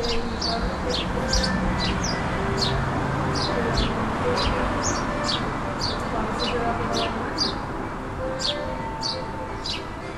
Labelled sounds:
House Sparrow (Passer domesticus)